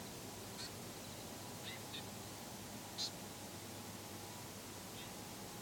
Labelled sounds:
Trumpeter Finch (Bucanetes githagineus)
- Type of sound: flight call, nocturnal flight call
- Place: Province de Boulemane, Fès-Meknès, Morocco
- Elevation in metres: 950
- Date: 2020-05-12 01:00